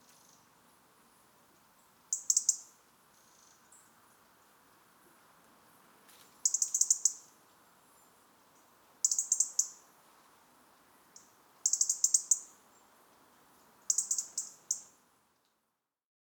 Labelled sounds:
European Robin (Erithacus rubecula)
- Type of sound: call